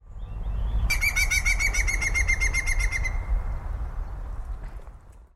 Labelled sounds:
Iberian Green Woodpecker (Picus sharpei)
- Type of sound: call
- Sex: male
- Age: adult
- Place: Sete Fontes, São Victor (near Braga) Braga, Portugal
- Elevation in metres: 220
- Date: 2018-04-17 11:58